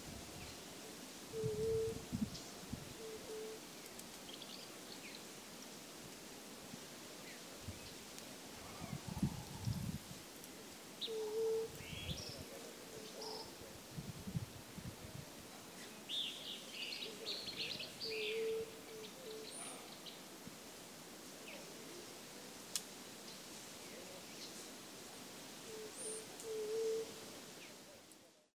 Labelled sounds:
White-tipped Dove (Leptotila verreauxi)
- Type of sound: song